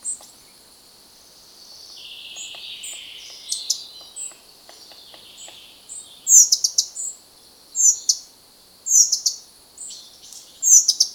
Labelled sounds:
Spotted Flycatcher (Muscicapa striata)
- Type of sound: alarm call
- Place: Arrondissement de Poitiers (near Quinçay), Vienne, Nouvelle-Aquitaine, France
- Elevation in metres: 120
- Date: 2023-07-05 18:30